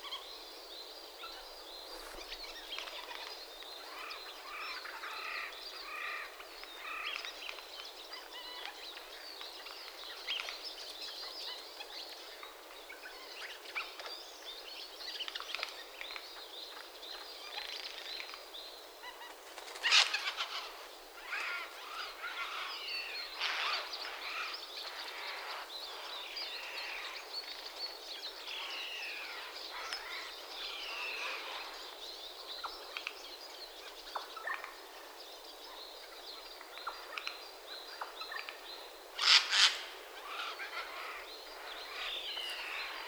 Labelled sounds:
Eurasian Jay (Garrulus glandarius)
- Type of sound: call